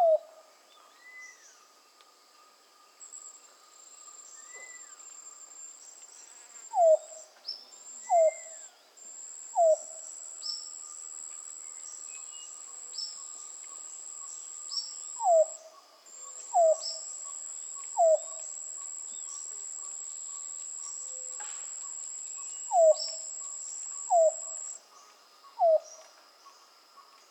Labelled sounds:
Amazonian Antpitta (Hylopezus berlepschi)
- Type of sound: song